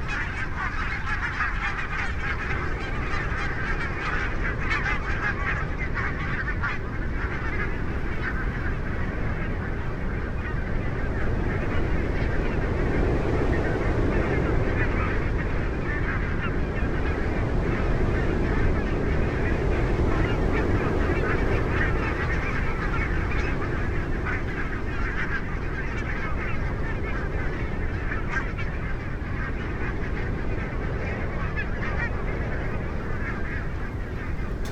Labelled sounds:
Barnacle Goose (Branta leucopsis)